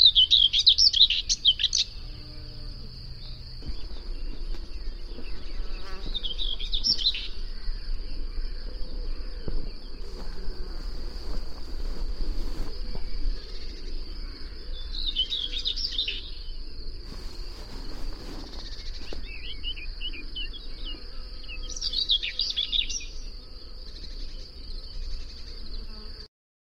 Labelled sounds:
Common Whitethroat (Curruca communis)
- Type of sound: song